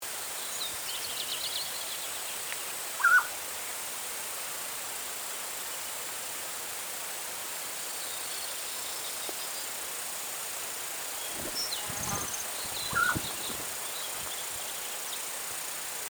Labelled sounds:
Mountain Quail (Oreortyx pictus)
- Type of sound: call
- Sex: male
- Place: Coleville, Mono County, California, United States
- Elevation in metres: 2500
- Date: 2018-06-20 10:00
- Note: About 60ft away in Mountain mahogany stand